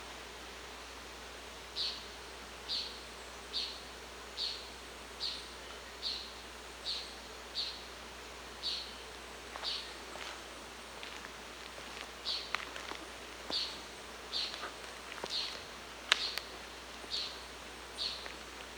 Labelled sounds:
Puerto Rican Tody (Todus mexicanus)
- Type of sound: call
- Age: adult
- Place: El Yunque National Forest, Puerto Rico
- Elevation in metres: 200
- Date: 2019-09-26 07:30
- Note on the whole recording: Call from an actively foraging bird mid-canopy in tall trees at roadside